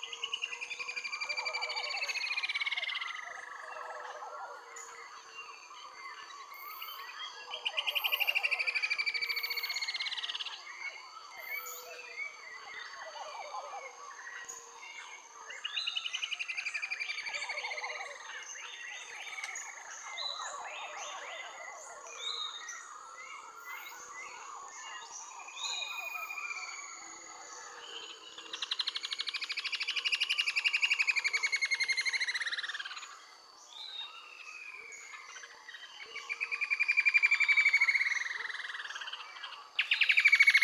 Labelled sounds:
Straight-billed Woodcreeper (Dendroplex picus)
- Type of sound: song